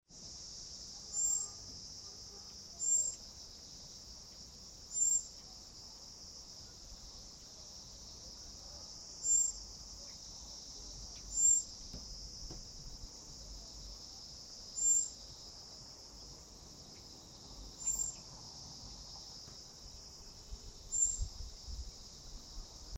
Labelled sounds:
Bar-tailed Treecreeper (Certhia himalayana)
- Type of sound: call
- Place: Sattal Ashram, Nainital, Uttarakhand, India
- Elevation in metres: 1300
- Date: 2016-10-27 13:09